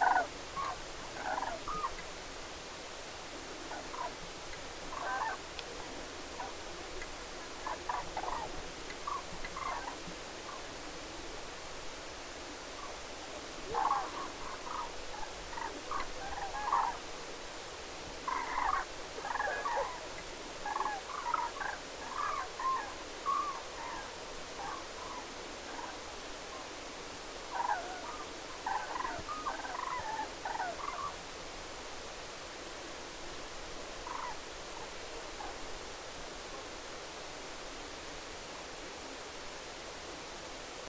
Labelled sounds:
Common Crane (Grus grus)
- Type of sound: call